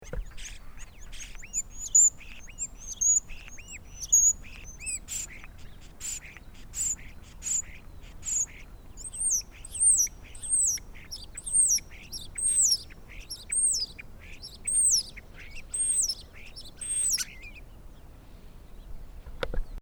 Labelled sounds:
Common Starling (Sturnus vulgaris)
- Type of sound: song
- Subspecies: zetlandicus
- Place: Virkie, Shetland Islands, Scotland, United Kingdom
- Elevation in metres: 30
- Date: 2019-10-12 09:30
- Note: Bird singing from lamppost on calm, sunny morning